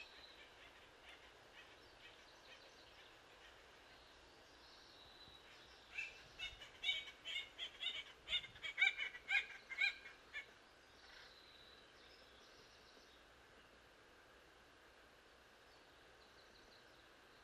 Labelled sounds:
Acorn Woodpecker (Melanerpes formicivorus)